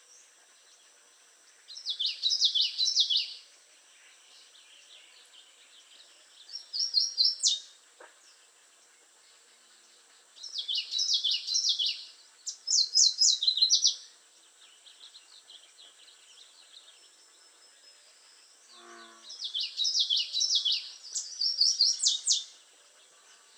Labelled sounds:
Common Yellowthroat (Geothlypis trichas)
- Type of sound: song